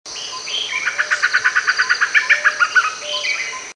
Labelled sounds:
Little Greenbul (Eurillas virens)
- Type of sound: call
- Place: Bunyaruguru (near Rubirizi), Bushenyi, Western Region, Uganda
- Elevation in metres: 1100
- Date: 2012-09-03 09:30
- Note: ID 95% certain